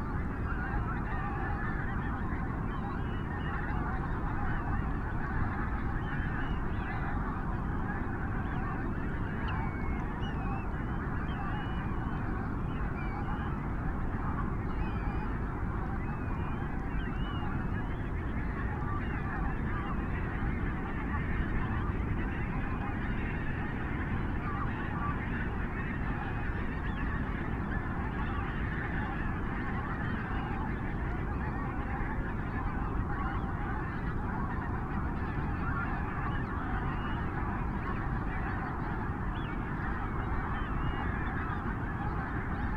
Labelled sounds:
Pink-footed Goose (Anser brachyrhynchus)